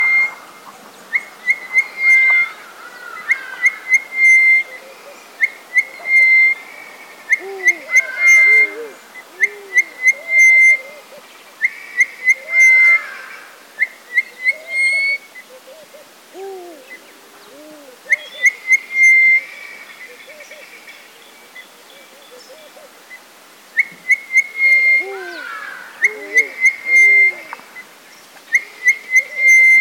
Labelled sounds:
Orange-breasted Bushshrike (Chlorophoneus sulfureopectus)
- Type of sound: song
- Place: Ventersdorp, Southern DC, North West, South Africa
- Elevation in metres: 1500
- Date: 2018-03-20 06:00
- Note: Well developed acacia thornveld. Bird out of normal range